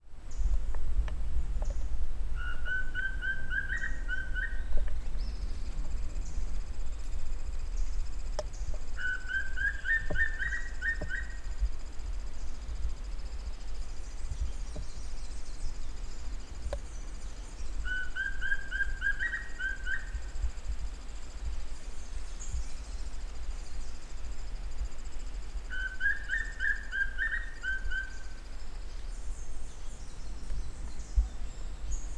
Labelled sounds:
Wing-barred Piprites (Piprites chloris)
- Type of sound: song
- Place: Cerro Nuevo Tolima, San José Del Guaviare, Guaviare, Colombia
- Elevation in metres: 260
- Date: 2016-10-28 09:00